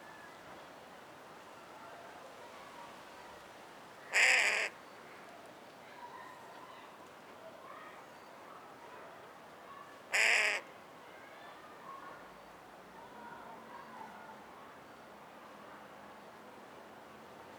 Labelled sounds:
Carrion Crow (Corvus corone)
- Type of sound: begging call